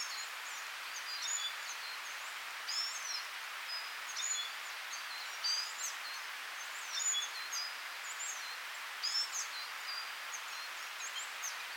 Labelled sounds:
Citril Finch (Carduelis citrinella)
- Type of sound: call